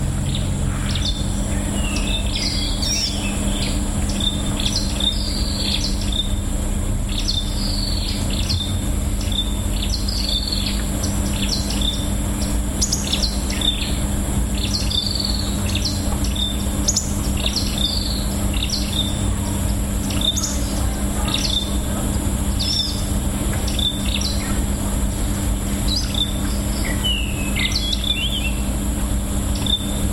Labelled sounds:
Copper-throated Sunbird (Leptocoma calcostetha)
- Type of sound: call
- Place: Rainforest Discovery Center, Sepilok, Sabah, Borneo, Malaysia
- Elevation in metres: 20
- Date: 2012-11-17 15:44
- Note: The sharp double notes ("ti-tip") at 13, 17 and 20 sec and the squeaks at 3, 23, 26 sec are from the sunbird. Recording is, however, dominated by Tailorbird´s song. Perhaps someone can identify the melodious song given once in the beginning and near the end? Forest edge, flowering shrubs near reserve entrance